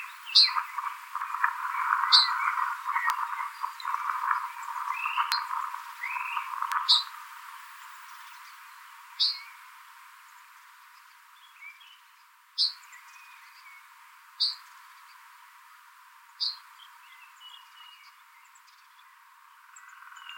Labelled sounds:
Yellowhammer (Emberiza citrinella)